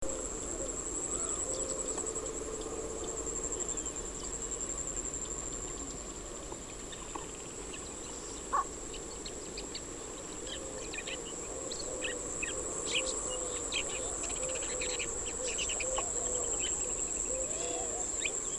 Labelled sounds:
Bay-backed Shrike (Lanius vittatus)
- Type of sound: call
- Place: saldi pond, India
- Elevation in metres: 9
- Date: 2011-10-25